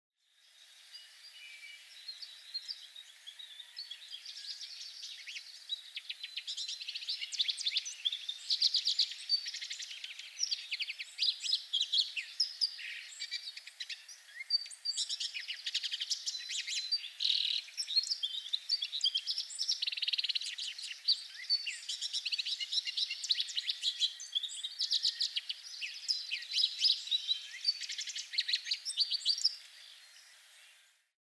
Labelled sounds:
Lawrence's Goldfinch (Spinus lawrencei)
- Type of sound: song
- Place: Bird and Butterfly Garden, Tijuana River Valley Regional Park, San Diego Co, California, United States
- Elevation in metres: 10
- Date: 2012-03-11 13:07